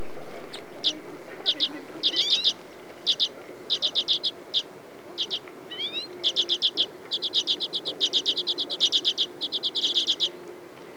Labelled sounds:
Lesser Redpoll (Acanthis cabaret)
- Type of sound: call, flight call
- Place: Garmisch-Partenkirchen (near Grainau), Oberbayern, Bayern, Germany
- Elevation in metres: 800
- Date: 2009-06-14